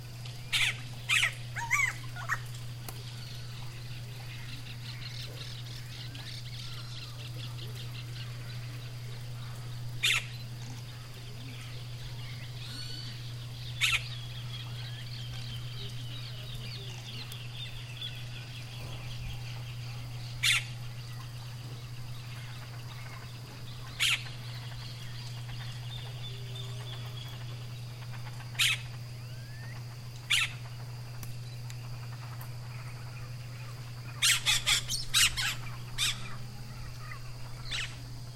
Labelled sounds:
Yellow-rumped Cacique (Cacicus cela)
- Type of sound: call, song
- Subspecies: cela
- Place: Pantanal Wildlife Center, MT, Brazil
- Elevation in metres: 110
- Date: 2017-07-22 17:15
- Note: Tree with nests